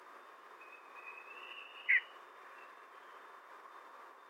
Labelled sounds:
Little Bittern (Ixobrychus minutus)
- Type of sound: nocturnal flight call
- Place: Plaça Vila VNG - Catalunya, Spain
- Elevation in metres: 20
- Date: 2021-05-12 05:12